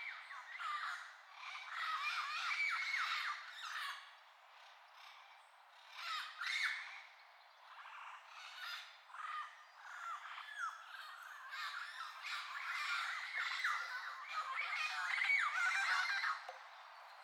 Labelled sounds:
Yellow-headed Amazon (Amazona oratrix)
- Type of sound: call